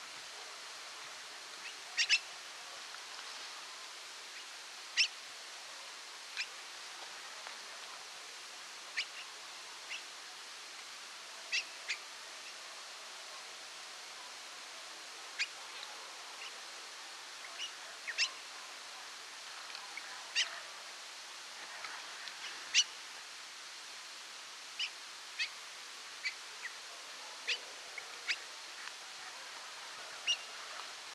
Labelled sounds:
Diuca Finch (Diuca diuca)
- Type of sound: call